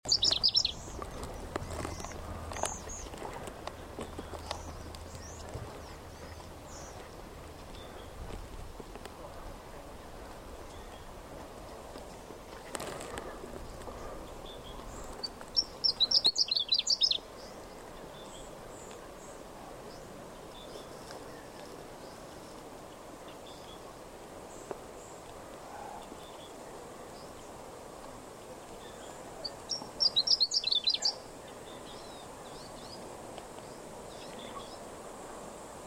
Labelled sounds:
Souimanga Sunbird (Cinnyris sovimanga)
- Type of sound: call, song
- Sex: male
- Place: Zombitse-Vohibasia National Park, Madagascar
- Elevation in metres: 800
- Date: 2013-11-16 12:00
- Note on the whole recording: Not sure which race is here, might be apolis of the SW